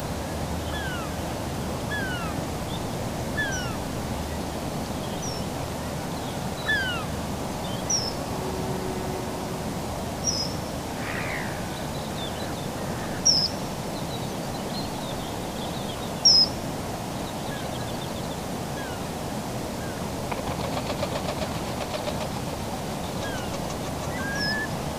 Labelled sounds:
Common Kingfisher (Alcedo atthis)
- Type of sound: flight call
- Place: Ireland (near Ballyvoge), Cork, County Cork, Ireland
- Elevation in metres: 50
- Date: 2021-09-03 07:00